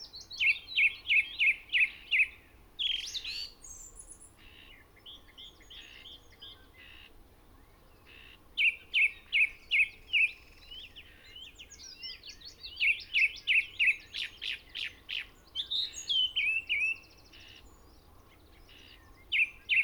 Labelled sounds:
Song Thrush (Turdus philomelos)
- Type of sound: song